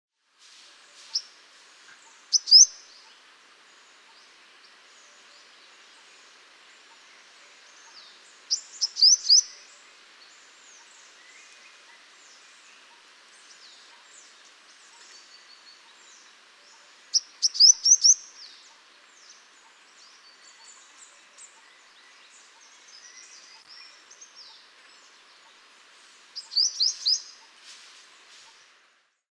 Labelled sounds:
Purple Sunbird (Cinnyris asiaticus)
- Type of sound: song
- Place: Chinnar Wildlife Sanctuary--Chinnar, Tiruppur County, Tamil Nadu, India
- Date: 2017-04-16 9:30
- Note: Short song